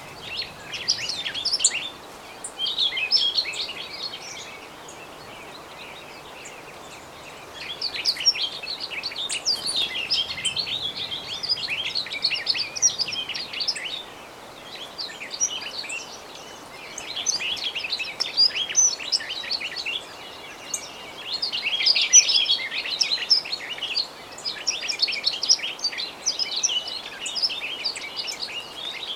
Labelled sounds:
Rustic Bunting (Emberiza rustica)
- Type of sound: song